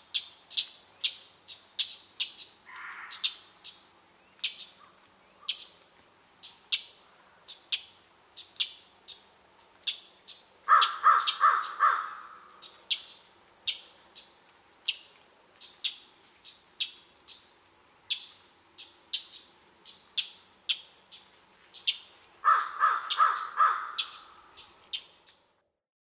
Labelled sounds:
Common Yellowthroat (Geothlypis trichas)
- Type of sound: call